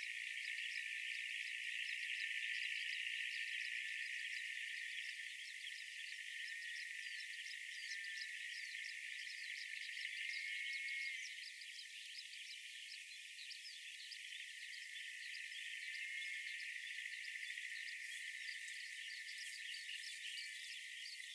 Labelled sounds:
Oriental Skylark (Alauda gulgula)
- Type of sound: song